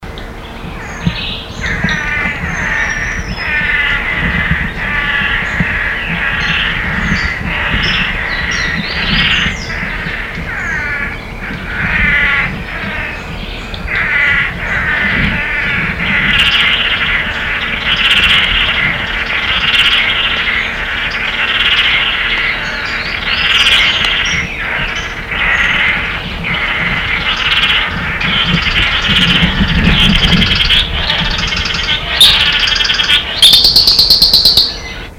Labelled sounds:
Blue Manakin (Chiroxiphia caudata)
- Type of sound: song
- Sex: male
- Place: Serra do Mar State Park. Cunha, Brazil
- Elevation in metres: 1100
- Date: 2004-10-01 09:00
- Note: Several males singing and dancing around one female in the forest